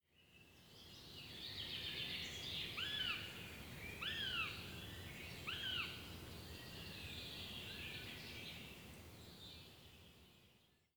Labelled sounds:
Northern Goshawk (Accipiter gentilis)
- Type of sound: call
- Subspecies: gentilis
- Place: Naturpark Stromberg-Heuchelberg, Baden-Württemberg, Germany
- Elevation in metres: 400
- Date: 2020-05-17 08:43